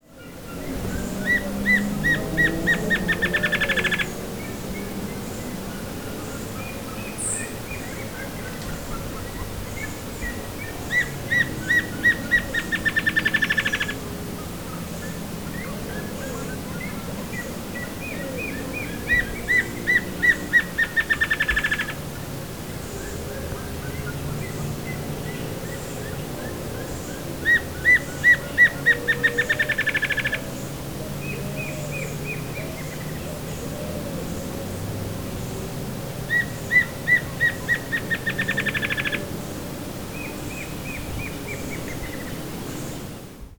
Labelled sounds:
Plain Antvireo (Dysithamnus mentalis)
- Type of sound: song
- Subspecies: mentalis
- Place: Serra dos Cocais, Valinhos, São Paulo, Brazil
- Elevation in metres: 800
- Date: 2020-07-19 08:00